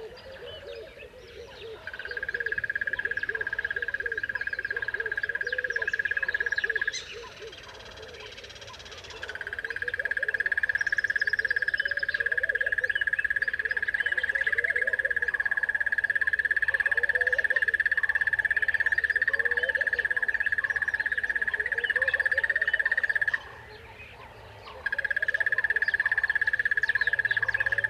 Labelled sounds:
Crested Barbet (Trachyphonus vaillantii)
- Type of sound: song